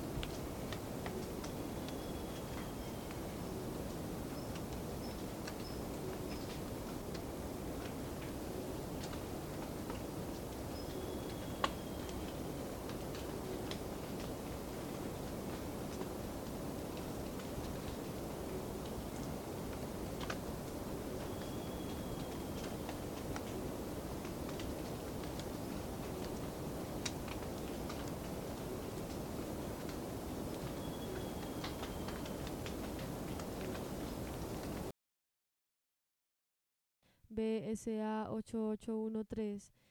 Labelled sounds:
Slaty-crowned Antpitta (Grallaricula nana)